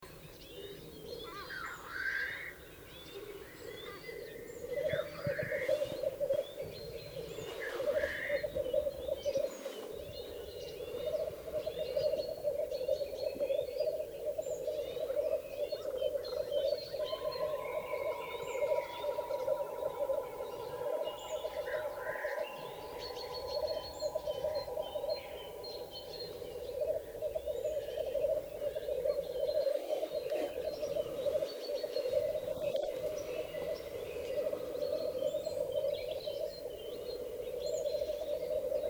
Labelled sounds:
Black Grouse (Lyrurus tetrix)
- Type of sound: lekking/play
- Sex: male
- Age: adult
- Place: Åsnes, Hedmark, Norway
- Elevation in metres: 220
- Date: 2022-05-01 08:22